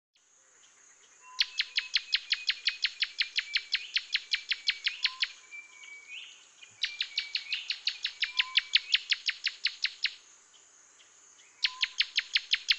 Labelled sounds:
Grey-backed Camaroptera (Camaroptera brevicaudata)